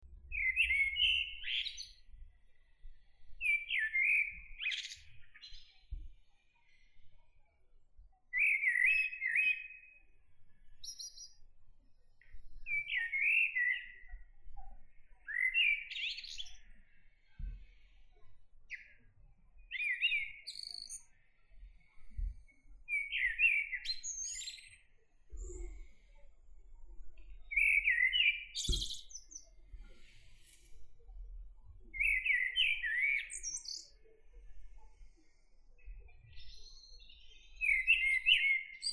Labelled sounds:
Common Blackbird (Turdus merula)
- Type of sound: song
- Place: Halmstad, Halmstad, Halland County, Sweden
- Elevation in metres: 10
- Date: 2013-04-03 20:00
- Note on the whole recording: In the middle of the city, during a big train passed by